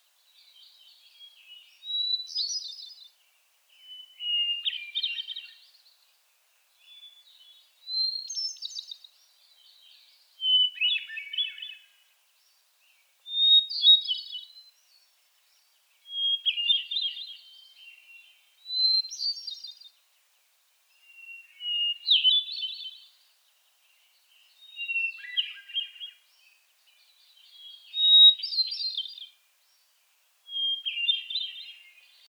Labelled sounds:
Hermit Thrush (Catharus guttatus)